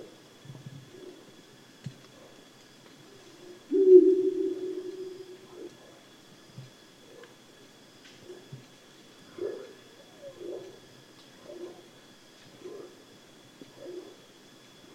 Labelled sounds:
Vermiculated Fishing Owl (Scotopelia bouvieri)
- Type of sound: song